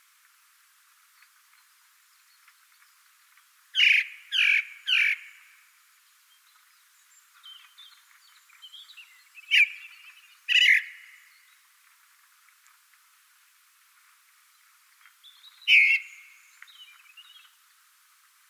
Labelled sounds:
Ring Ouzel (Turdus torquatus)
- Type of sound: song